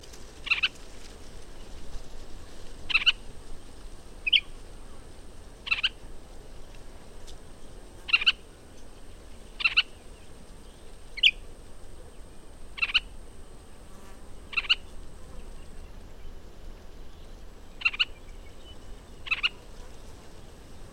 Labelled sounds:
Grey Silky-flycatcher (Ptiliogonys cinereus)
- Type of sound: call
- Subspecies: cinereus
- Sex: male
- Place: Aquila, Veracruz, Mexico
- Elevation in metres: 2100
- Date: 2015-08-02 08:00
- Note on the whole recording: wildtronics The bird you heard it's the one you see it flew at the end